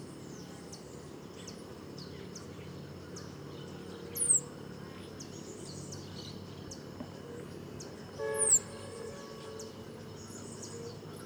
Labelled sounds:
Purple Honeycreeper (Cyanerpes caeruleus)
- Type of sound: call